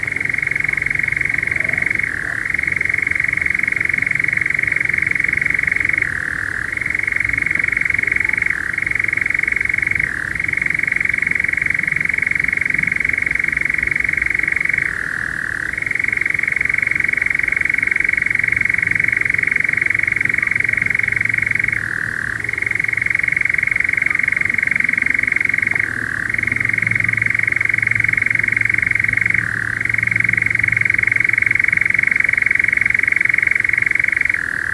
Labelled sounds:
European Nightjar (Caprimulgus europaeus)
- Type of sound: song
- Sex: male
- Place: Zadar, Općina Poličnik, Zadarska županija, Croatia
- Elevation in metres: 40
- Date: 2021-06-09 23:00